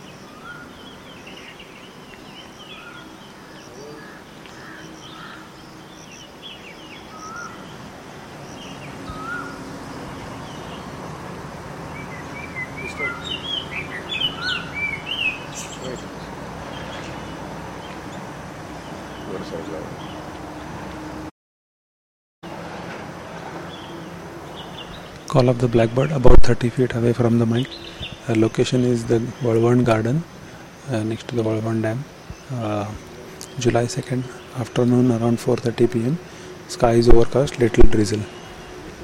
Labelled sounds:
Indian Blackbird (Turdus simillimus)
- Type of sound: song